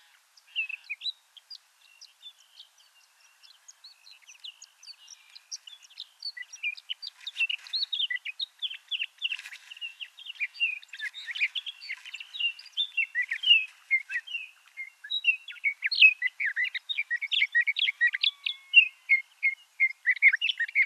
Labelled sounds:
Sage Thrasher (Oreoscoptes montanus)
- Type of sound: song